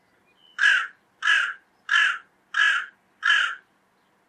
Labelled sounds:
Hooded Crow (Corvus cornix)
- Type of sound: call
- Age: adult
- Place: Berlin-Kreuzberg, Germany
- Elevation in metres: 40
- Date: 2023-05-26 08:58
- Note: Hooded Crow (Corvus cornix): A crow calls five time (action call). Urban enviroment with maple, poplar, basswood and plane trees, and also some bushes and lawns. Olympus WS-853; Gain: 0 dB; NR: Yes (-12 dB); HPF: No; LPF: No. Weather: Fair sky, light wind nw, 12° C